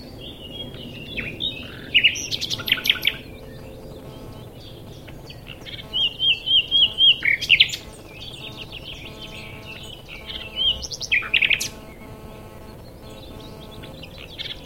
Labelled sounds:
Common Nightingale (Luscinia megarhynchos)
- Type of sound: song